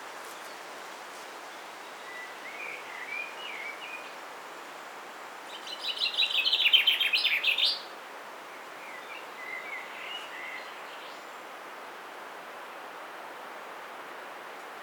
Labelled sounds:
Common Chaffinch (Fringilla coelebs)
- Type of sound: song